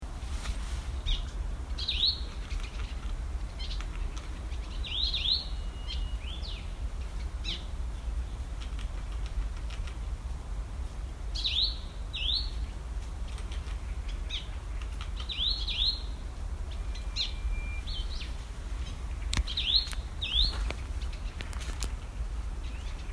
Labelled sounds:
Indochinese Yuhina (Staphida torqueola)
- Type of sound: call
- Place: Doumen Hiking Trail, Kinmen, Taiwan
- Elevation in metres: 40
- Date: 2017-02-12 07:30